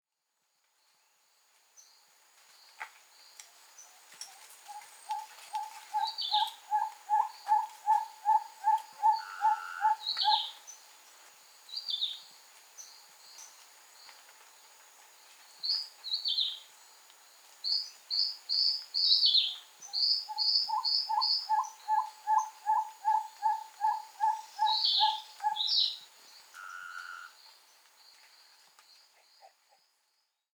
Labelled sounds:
Crested Guan (Penelope purpurascens)
- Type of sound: song
- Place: Bayano Ecolodge, Lake Bayano, Panama
- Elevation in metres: 70
- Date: 2023-12-21 11:11